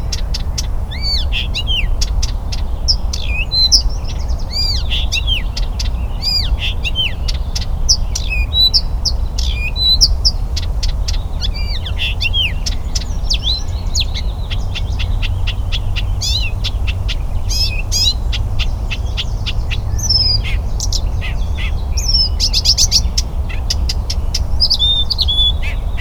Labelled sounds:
Blyth's Reed Warbler (Acrocephalus dumetorum)
- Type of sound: song